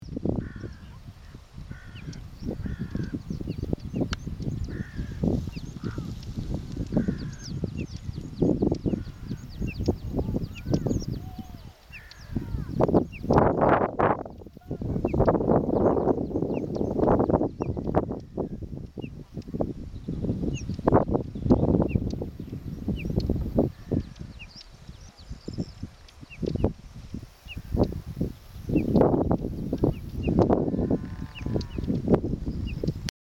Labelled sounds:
Whinchat (Saxicola rubetra)
- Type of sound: call
- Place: Toky, Pidvolochys'kyi district, Ternopil's'ka oblast, Ukraine
- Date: 2016-06-26 18:53